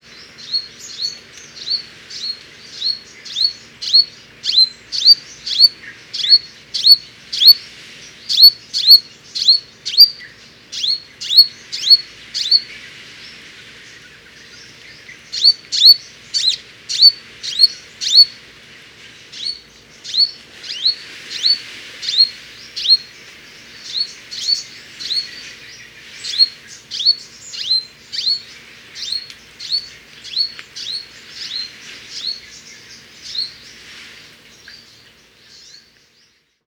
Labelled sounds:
Olive-backed Sunbird (Cinnyris jugularis)
- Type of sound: call
- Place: Selingan "turtle" Island, Sabah Borneo, Malaysia
- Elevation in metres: 0
- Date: 2014-01-02 11:30